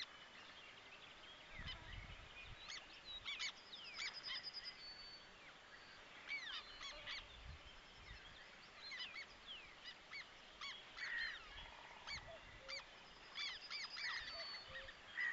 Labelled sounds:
White-winged Tern (Chlidonias leucopterus)
- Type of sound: flight call